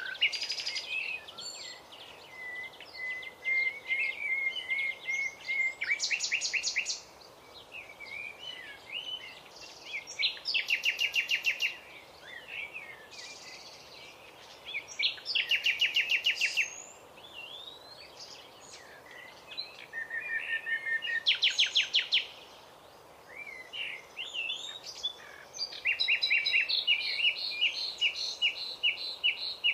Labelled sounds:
Common Nightingale (Luscinia megarhynchos)
- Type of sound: song